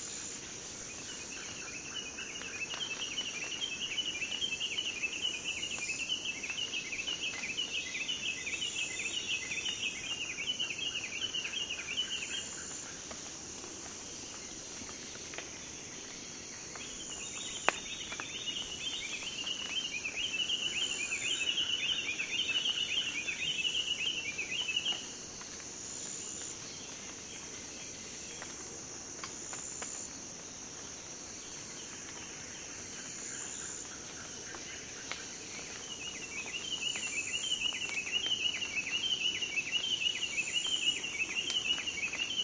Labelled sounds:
Grey Longbill (Macrosphenus concolor)
- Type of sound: song